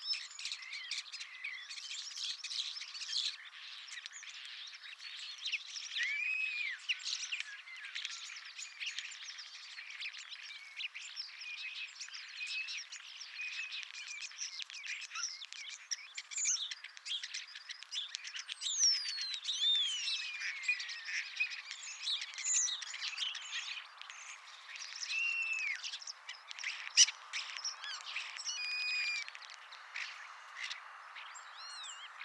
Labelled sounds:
Common Starling (Sturnus vulgaris)